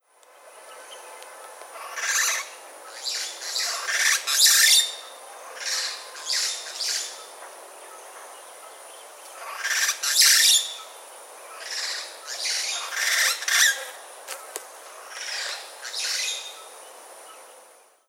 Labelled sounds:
Long-tailed Glossy Starling (Lamprotornis caudatus)
- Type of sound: call
- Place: Legon Botanical Garden, Accra, Ghana
- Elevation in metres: 80
- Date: 2021-11-23 10:15